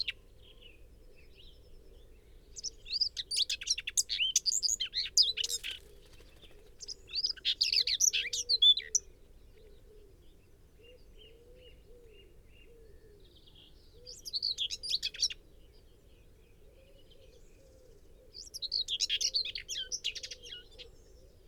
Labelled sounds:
Common Whitethroat (Curruca communis)
- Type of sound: song
- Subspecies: communis
- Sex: male
- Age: adult
- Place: Ryedale District, (near Helperthorpe), North Yorkshire, England, United Kingdom
- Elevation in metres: 80
- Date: 2019-07-16 05:47